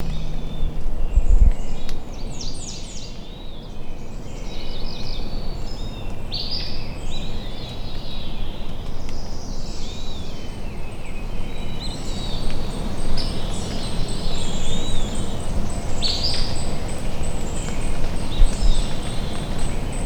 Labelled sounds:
Acadian Flycatcher (Empidonax virescens)
- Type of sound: song
- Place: Glenn Rd., United States
- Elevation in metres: 309
- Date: 2011-06-23 08:57